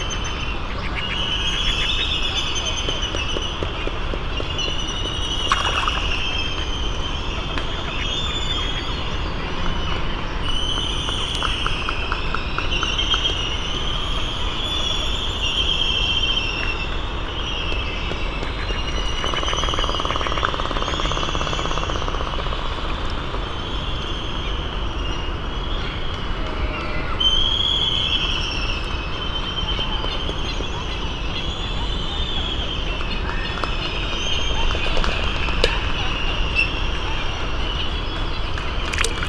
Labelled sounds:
Laysan Duck (Anas laysanensis)
- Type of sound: call